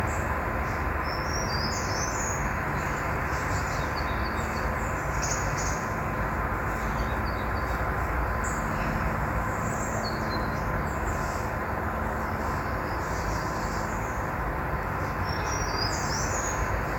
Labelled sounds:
Short-toed Treecreeper (Certhia brachydactyla)
- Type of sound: song
- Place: Fort 2 (near Wommelgem), Antwerpen, Vlaanderen, Belgium
- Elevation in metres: 10
- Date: 2021-12-16 11:44